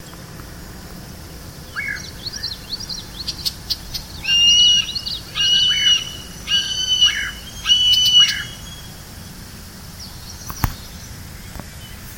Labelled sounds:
Red-tailed Hawk (Buteo jamaicensis)
- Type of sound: call
- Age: juvenile
- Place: Willow Slough-Beaver (near Morocco), Newton County, Indiana, United States
- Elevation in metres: 200
- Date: 2015-08-01 07:30
- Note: Bird(s) heard close by in tall reeds at edge of marsh